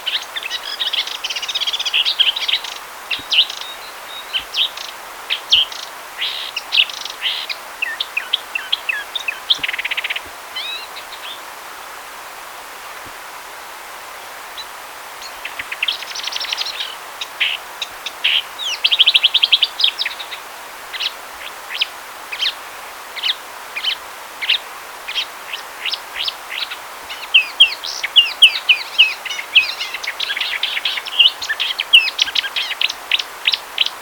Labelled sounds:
Marsh Warbler (Acrocephalus palustris)
- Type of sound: song